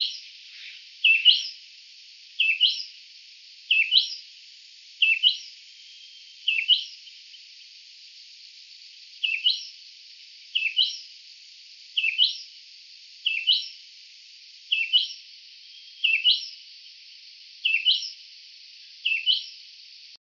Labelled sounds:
Grey-breasted Wood Wren (Henicorhina leucophrys)
- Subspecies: leucophrys
- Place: Napo, Guacamayos ridge, Ecuador
- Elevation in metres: 2300
- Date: 2021-09-29 09:00